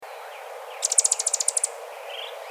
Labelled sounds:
Golden-rumped Flowerpecker (Dicaeum annae)
- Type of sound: flight call, song
- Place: South of Ruteng, Flores, Indonesia
- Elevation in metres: 1800
- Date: 2012-08-13 15:30
- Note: In good condition cloud/montane forest